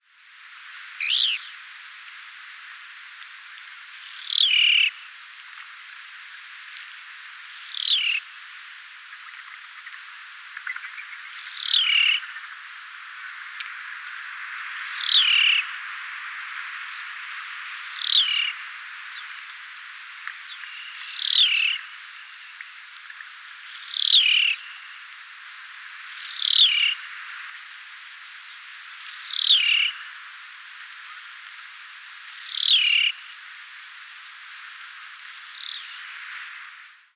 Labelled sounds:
New Zealand Pipit (Anthus novaeseelandiae)
- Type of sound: call, song
- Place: Campbell Island, New Zealand
- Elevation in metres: 170
- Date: 2017-11-22 16:00